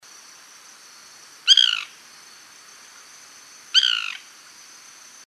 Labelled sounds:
White Woodpecker (Melanerpes candidus)
- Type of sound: call
- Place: Rio Paraíba do Sul, Jacareí, São Paulo, Brazil
- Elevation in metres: 560
- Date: 2007-05-18 11:46
- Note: DCB 580-7a